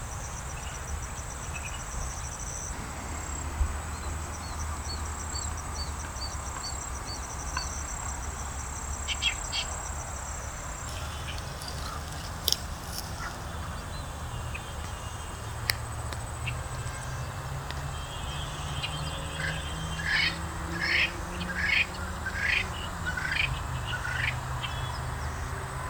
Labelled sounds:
Double-spurred Spurfowl (Pternistis bicalcaratus)